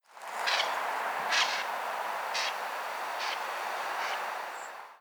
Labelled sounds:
Common Snipe (Gallinago gallinago)
- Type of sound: flight call
- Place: Moissan (near Albi), Tarn, Occitanie, France
- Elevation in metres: 180
- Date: 2020-01-27 13:00
- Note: 2 birds flushed. High-pass filtered (750Hz, 12dB)